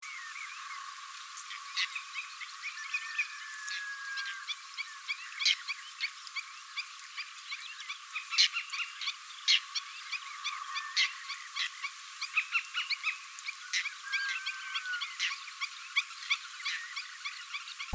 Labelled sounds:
Whiskered Tern (Chlidonias hybrida)
- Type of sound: flight call
- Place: Kazaly District, Kyzylorda Province, Kazakhstan
- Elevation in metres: 90
- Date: 2014-05-16 05:00